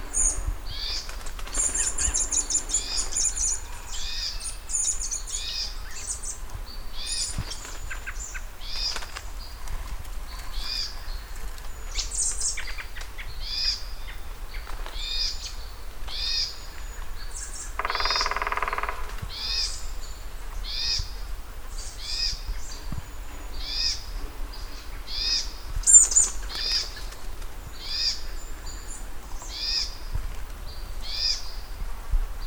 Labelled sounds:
American Robin (Turdus migratorius)
- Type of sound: call